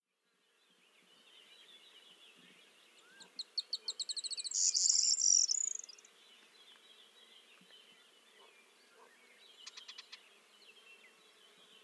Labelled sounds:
Corn Bunting (Emberiza calandra)
- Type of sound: song
- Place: Monterotondo marittimo, Provincia di Grosseto, Toscana, Italy
- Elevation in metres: 80
- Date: 2017-05-28 09:00